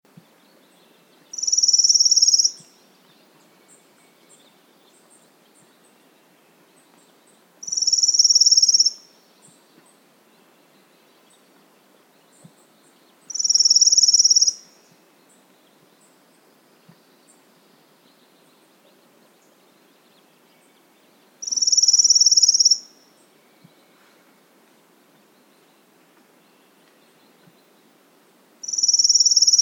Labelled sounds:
Pale-legged Leaf Warbler (Phylloscopus tenellipes)
- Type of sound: song
- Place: Maoershan (nr Forest Research Station), Heilongjiang Province, China
- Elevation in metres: 360
- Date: 2012-07-13 05:30
- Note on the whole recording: This is a longer cut of the bird on XC114562, 511464. It was singing from tall mainly willow or willow-like trees within an overgrown man-made pond. The entire area was very swampy, with shallow flooded areas, grasses and herbs below the trees, as well as scattered bushes